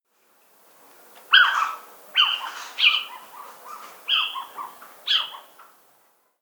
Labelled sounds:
Little Owl (Athene noctua)
- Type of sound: song
- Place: Ida Gerhard, Netherlands
- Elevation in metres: 10
- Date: 2020-08-17 22:39